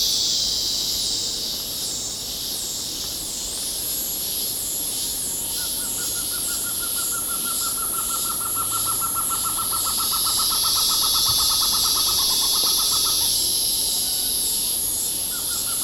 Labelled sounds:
White-tailed Trogon (Trogon chionurus)
- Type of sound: song